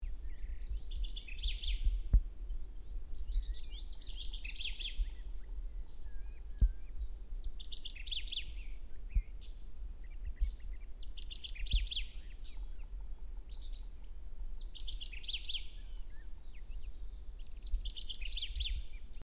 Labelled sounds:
Kirtland's Warbler (Setophaga kirtlandii)
- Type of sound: song, abbreviated song
- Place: Algonquin Provincial Park South of Frontier Lake, Canada
- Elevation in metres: 177
- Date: 2011-06-10 06:18